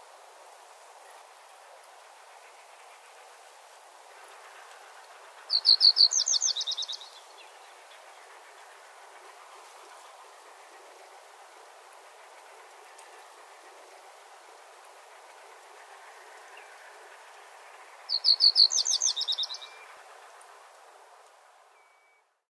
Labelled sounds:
Common Reed Bunting (Emberiza schoeniclus)
- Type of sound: song